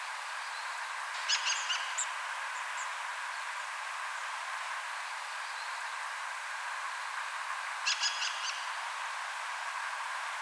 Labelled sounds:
Naumann's Thrush (Turdus naumanni)
- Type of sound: call
- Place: Baikal Ringing Station, Tankhoy, Irkutsk, Russian Federation
- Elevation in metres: 440
- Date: 2018-05-23 07:50